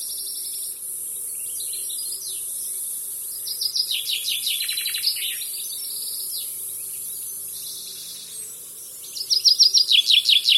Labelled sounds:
Common Chaffinch (Fringilla coelebs)
- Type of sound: song